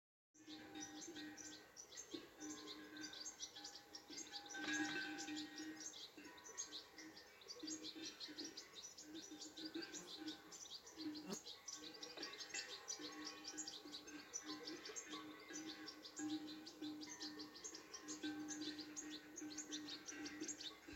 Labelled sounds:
European Goldfinch (Carduelis carduelis)
- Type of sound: begging call
- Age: juvenile
- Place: San Giovanni in Fiore, Provincia di Cosenza, Calabria, Italy
- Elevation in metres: 1300
- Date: 2020-08-25 17:48